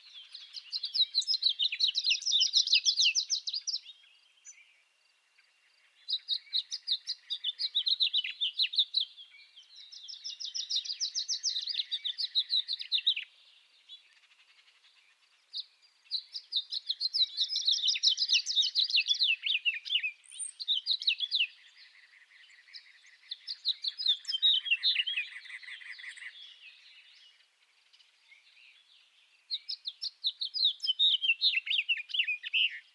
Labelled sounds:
House Finch (Haemorhous mexicanus)